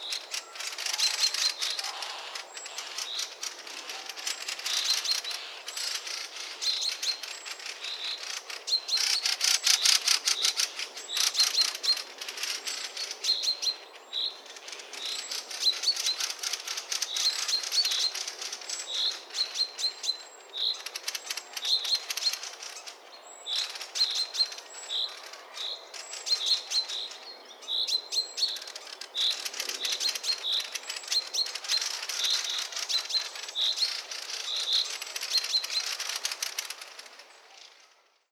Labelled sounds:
Fieldfare (Turdus pilaris)
- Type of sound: alarm call